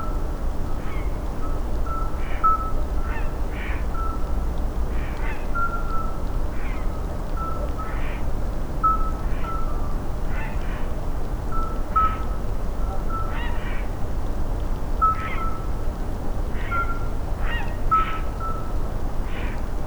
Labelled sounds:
Grey Heron (Ardea cinerea)
- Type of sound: nocturnal flight call